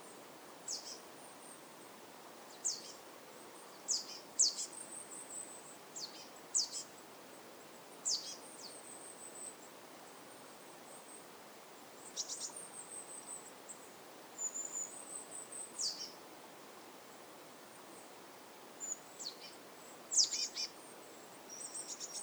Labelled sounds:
Marsh Tit (Poecile palustris)
- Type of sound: call